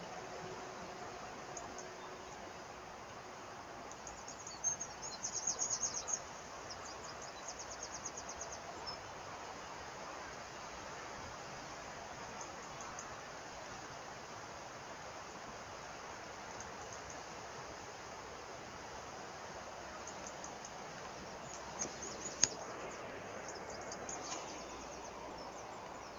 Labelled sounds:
European Robin (Erithacus rubecula)
- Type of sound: song